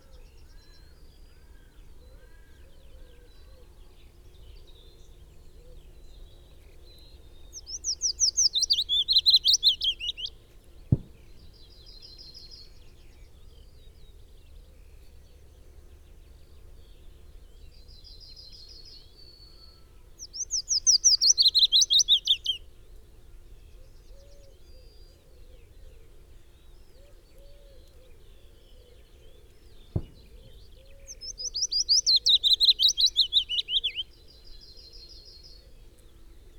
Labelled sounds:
Willow Warbler (Phylloscopus trochilus)
- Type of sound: song